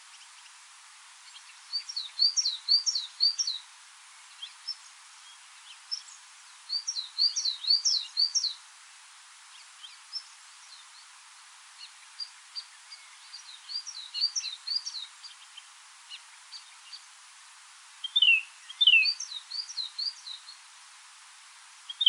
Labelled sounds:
Coal Tit (Periparus ater)
- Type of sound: song